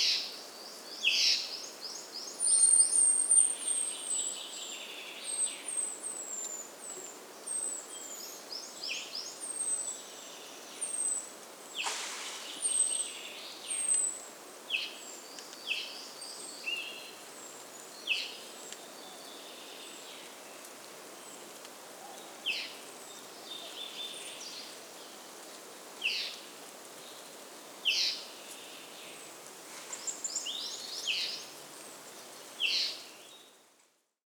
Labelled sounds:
Common Chaffinch (Fringilla coelebs)
- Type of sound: call